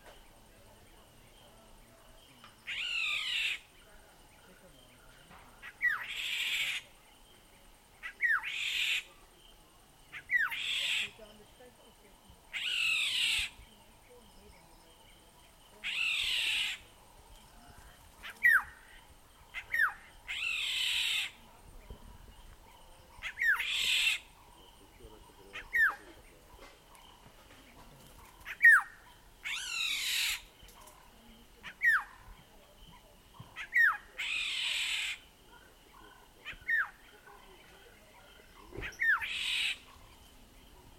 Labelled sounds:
Black-headed Oriole (Oriolus larvatus)